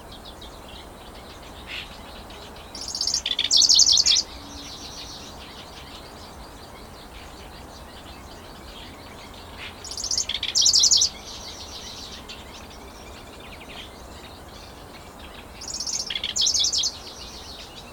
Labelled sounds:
Pallas's Grasshopper Warbler (Helopsaltes certhiola)